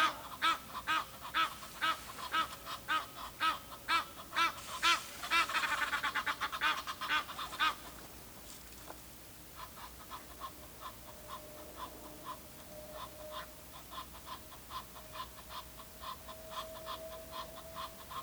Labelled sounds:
Egyptian Goose (Alopochen aegyptiaca)
- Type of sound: call